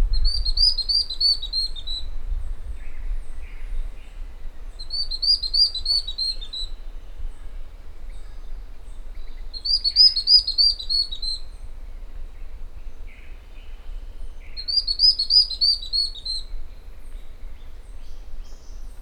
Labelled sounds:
White-bibbed Antbird (Myrmoderus loricatus)
- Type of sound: song